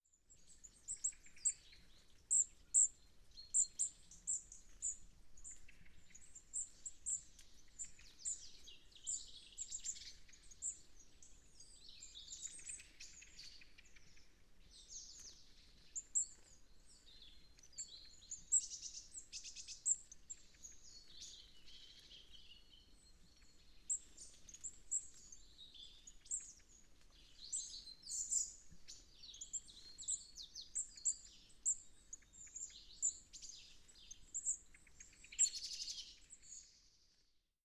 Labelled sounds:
Common Firecrest (Regulus ignicapilla)
- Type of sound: call
- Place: Gengenbach, Ortenaukreis, Baden-Württemberg, Germany
- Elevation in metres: 180
- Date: 2021-11-21 08:24
- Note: relatively harsh calls given by a presumed male, feeding in a goat willow